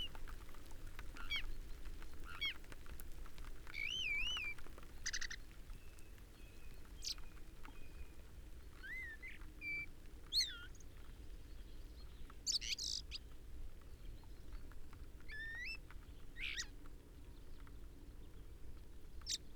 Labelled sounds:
Common Blackbird (Turdus merula)